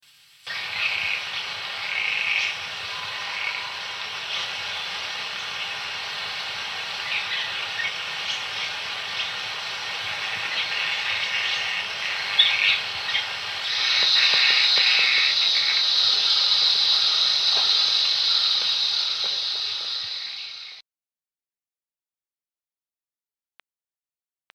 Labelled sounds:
Red-faced Malkoha (Phaenicophaeus pyrrhocephalus)
- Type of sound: call?
- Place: Sinharaja, Sri Lanka